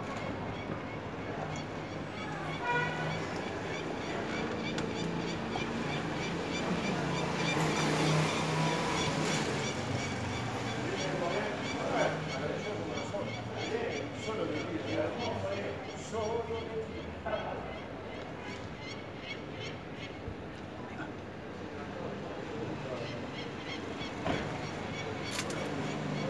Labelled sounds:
Peregrine Falcon (Falco peregrinus)
- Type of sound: flight call